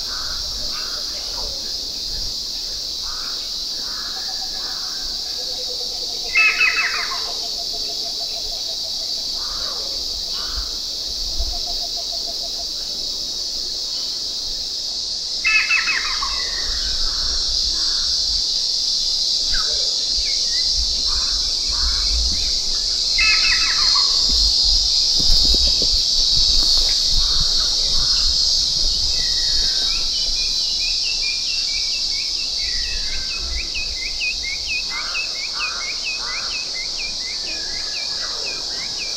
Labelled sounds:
Giant Coua (Coua gigas)
- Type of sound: song